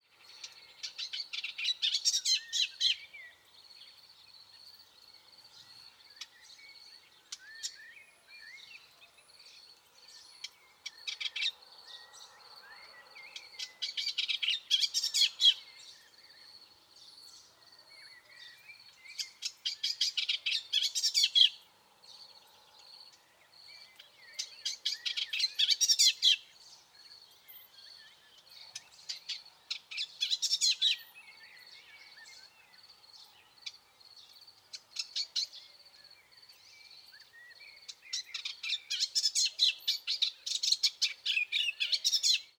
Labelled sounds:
Eastern Olivaceous Warbler (Iduna pallida)
- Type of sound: song
- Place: Uçhisar, Nevşehir Merkez, Nevşehir, Turkey
- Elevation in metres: 1300
- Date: 2022-06-09 06:30